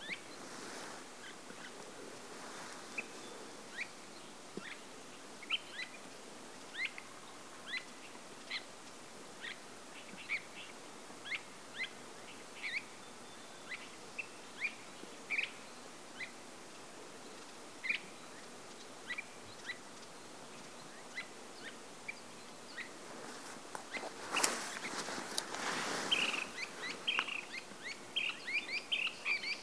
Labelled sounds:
Nutting's Flycatcher (Myiarchus nuttingi)
- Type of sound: call